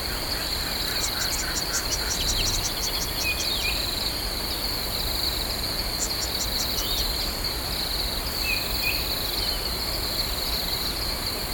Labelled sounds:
Malagasy Palm Swift (Cypsiurus gracilis)
- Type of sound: flight call